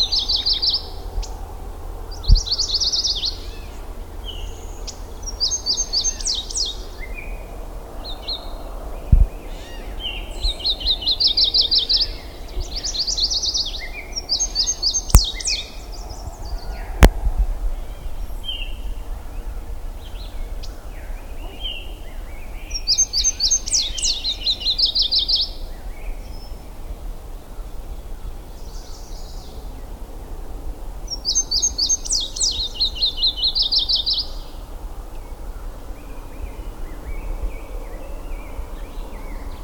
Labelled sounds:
Chestnut-sided Warbler (Setophaga pensylvanica)
- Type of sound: song